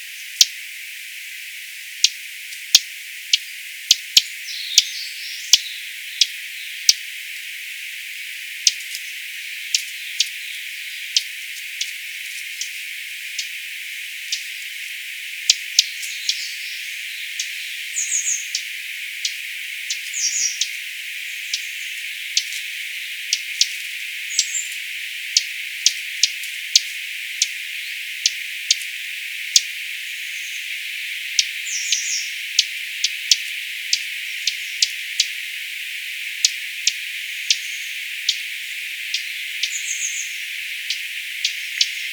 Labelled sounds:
Dusky Warbler (Phylloscopus fuscatus)
- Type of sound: call